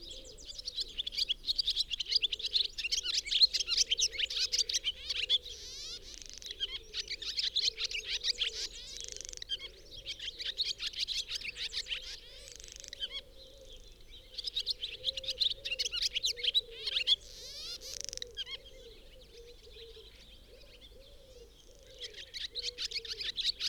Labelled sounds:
Barn Swallow (Hirundo rustica)
- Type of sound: call, flight call, song
- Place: Ryedale District (near Helperthorpe), North Yorkshire, England, United Kingdom
- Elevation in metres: 80
- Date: 2014-07-14 06:54
- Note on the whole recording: Barn swallow songs and calls ... not filtered ... parabolic